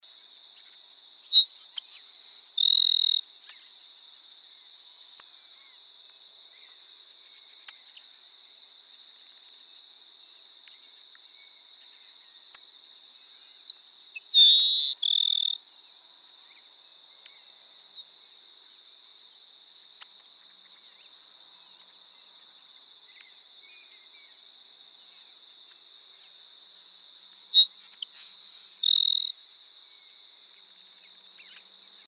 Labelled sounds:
Grassland Sparrow (Ammodramus humeralis)
- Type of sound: song
- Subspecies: xanthornus
- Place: Santo Tome, Corrientes, Argentina
- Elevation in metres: 50
- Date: 2002-11-22 06:15
- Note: 24 km north of Santo TomŽ. Wet grassland